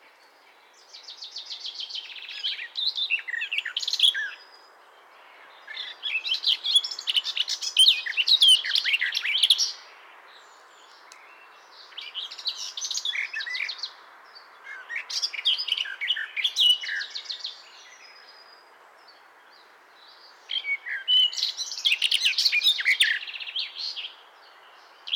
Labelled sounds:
Eurasian Blackcap (Sylvia atricapilla)
- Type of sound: song